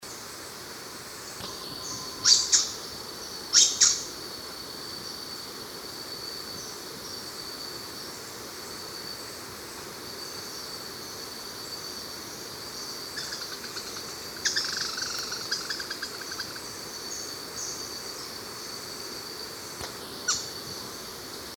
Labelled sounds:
Slaty-capped Flycatcher (Leptopogon superciliaris)
- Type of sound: call
- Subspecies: superciliaris
- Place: Napo: km 11.6 Narupa-Loreto road, Ecuador
- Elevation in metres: 1350
- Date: 1994-01-08 06:45